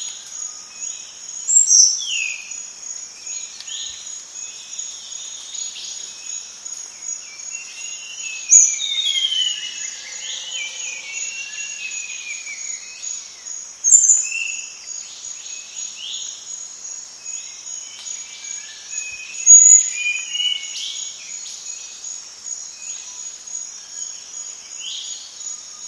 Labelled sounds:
Sunda Blue Flycatcher (Cyornis caerulatus)
- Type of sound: song